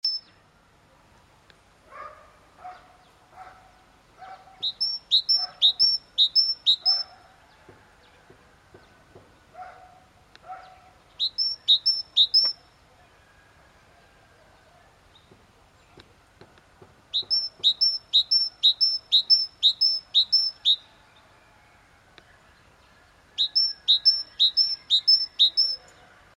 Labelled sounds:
Great Tit (Parus major)
- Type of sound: song
- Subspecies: major
- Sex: male
- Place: Toky, Pidvolochys'kyi district, Ternopil's'ka oblast, Ukraine
- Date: 2016-03-04